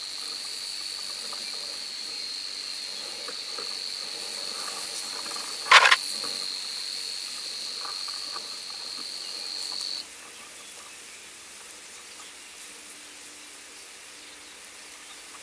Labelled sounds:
Savi's Warbler (Locustella luscinioides)